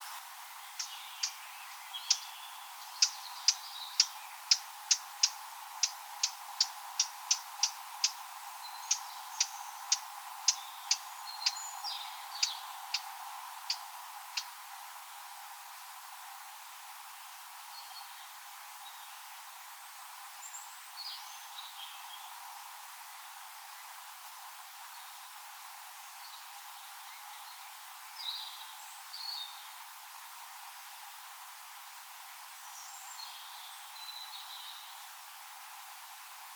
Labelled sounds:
Eurasian Blackcap (Sylvia atricapilla)
- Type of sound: call
- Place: Siebentischwald, Augsburg, Bavarian Swabia, Bavaria -weLAGERÄ-kl.tan, Germany
- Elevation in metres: 500
- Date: 2016-04-11 06:30